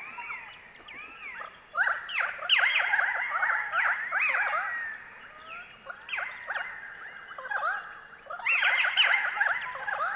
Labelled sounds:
Pied Currawong (Strepera graculina)
- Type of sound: song